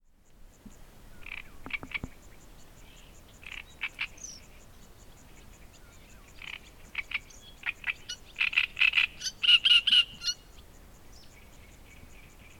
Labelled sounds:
Great Reed Warbler (Acrocephalus arundinaceus)
- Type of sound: song
- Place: Kalimok, Bulgaria
- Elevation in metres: 10
- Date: 2017-06-25 14:30